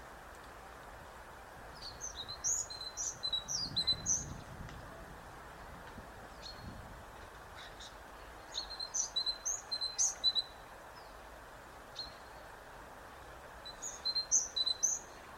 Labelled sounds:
Great Tit (Parus major)